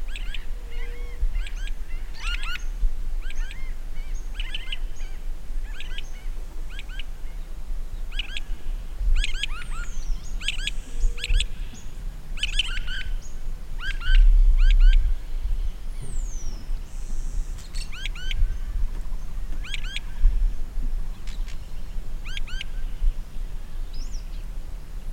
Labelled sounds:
Pied Plover (Hoploxypterus cayanus)
- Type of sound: call